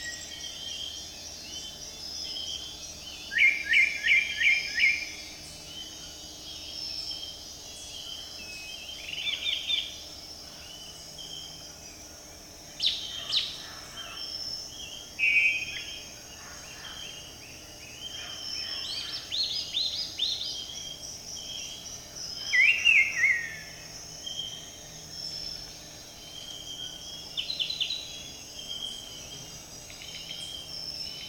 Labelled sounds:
Lawrence's Thrush (Turdus lawrencii)